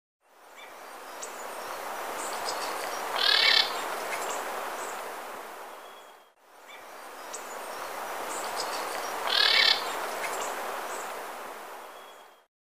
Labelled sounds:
Band-tailed Pigeon (Patagioenas fasciata)
- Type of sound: flight call
- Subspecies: albilinea
- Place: Zamora-Chinchipe: Tapichalaca reserve, Quebrada Honda, Ecuador
- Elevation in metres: 2500